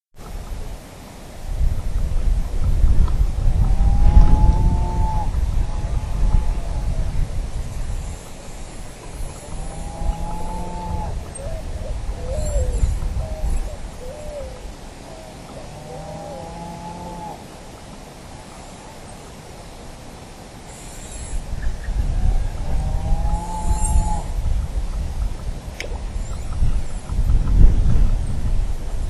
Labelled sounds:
Rufescent Tiger Heron (Tigrisoma lineatum)
- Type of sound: Lamento
- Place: Departamento de Salto - Río Arapey Chico- Pueblo Las Flores, Uruguay
- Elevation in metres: 90
- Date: 2017-10-07 18:00